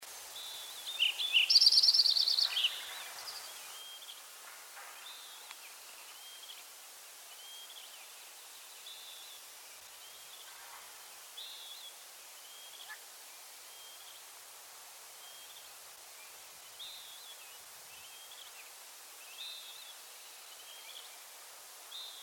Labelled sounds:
Lincoln's Sparrow (Melospiza lincolnii)
- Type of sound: song
- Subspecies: lincolnii
- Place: Bluff Lake, San Bernardino Mountains, San Bernardino, California, United States
- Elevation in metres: 2300
- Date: 1995-06-22
- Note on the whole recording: a couple of songs attacked by wind, but some clean ones as well